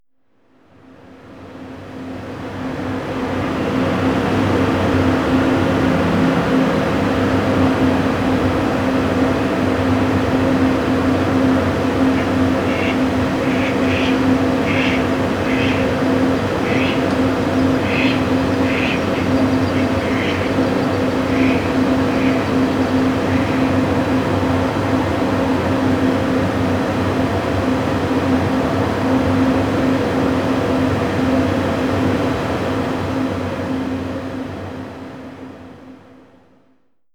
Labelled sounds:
Mallard (Anas platyrhynchos)
- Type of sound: flight call, nocturnal flight call
- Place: Castelnau-le-Lez, Hérault, Occitanie, France
- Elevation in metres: 40
- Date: 2020-04-03 04:30